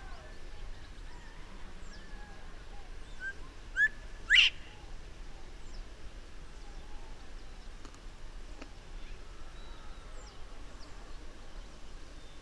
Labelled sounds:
Northern Bobwhite (Colinus virginianus)
- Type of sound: song